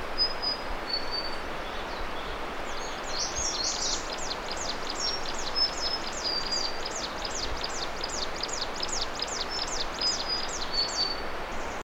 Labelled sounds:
Chinese Leaf Warbler (Phylloscopus yunnanensis)
- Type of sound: song